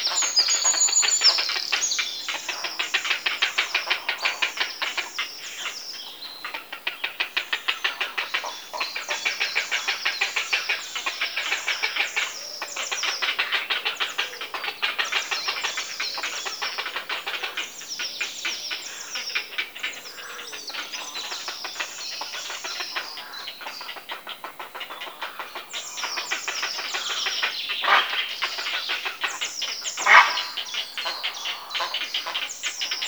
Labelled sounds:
Grey Heron (Ardea cinerea)